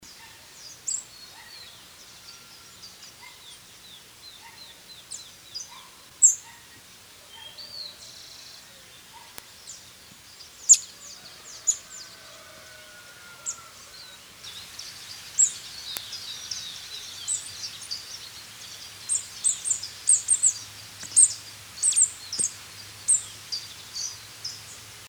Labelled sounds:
Scrub Tanager (Stilpnia vitriolina)
- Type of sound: flight call
- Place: Pichincha: La Buena Esperanza, Tumbaco, Ecuador
- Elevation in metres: 2300
- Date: 1993-11-27